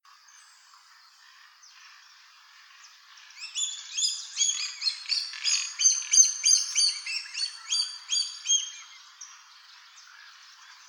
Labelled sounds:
Common Black Hawk (Buteogallus anthracinus)
- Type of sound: song
- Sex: female, male
- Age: adult
- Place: Costa del Este, near Panama City, Panama
- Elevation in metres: 0
- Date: 2020-05-14 06:50